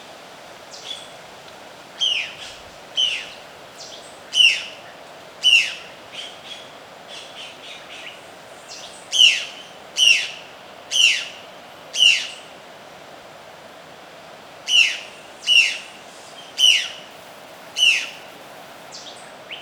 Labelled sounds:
Violaceous Jay (Cyanocorax violaceus)
- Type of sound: call